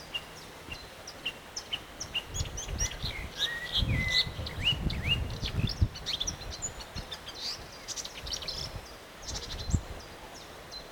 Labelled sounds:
Marsh Warbler (Acrocephalus palustris)
- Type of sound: song